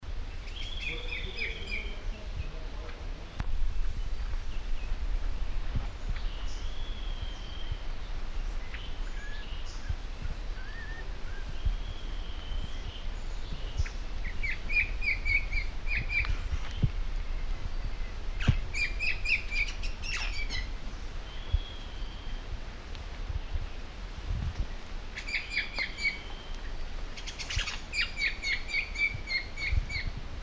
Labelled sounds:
Red-crowned Ant Tanager (Habia rubica)
- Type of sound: call, song
- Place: Rio Bravo Research Area, Orange Walk Dist., Belize
- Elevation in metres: 100
- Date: 1994-02-15
- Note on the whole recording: Natural calls from pair